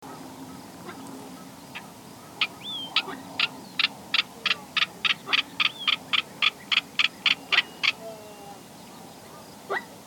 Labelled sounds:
Northern Black Korhaan (Afrotis afraoides)
- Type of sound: song
- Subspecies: afraoides
- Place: Benfontijn Gamereserve, Lejweleputswa, Free State, South Africa
- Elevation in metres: 1200
- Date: 2013-01-08
- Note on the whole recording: Also blue wildebeest in the background